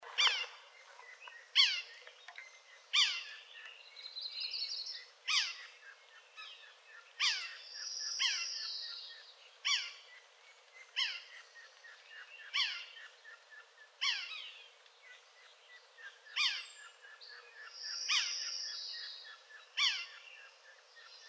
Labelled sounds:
Red-naped Sapsucker (Sphyrapicus nuchalis)
- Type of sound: call
- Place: Trout Creek, Wells Gray Provincial Park, British Columbia, Canada
- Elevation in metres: 750
- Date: 2014-06-28 06:40
- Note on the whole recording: 2nd recording of this individual; another one calling off to the side, and perhaps some begging is audible? Not sure why they are so energized, but these are the birds that were counter-drumming earlier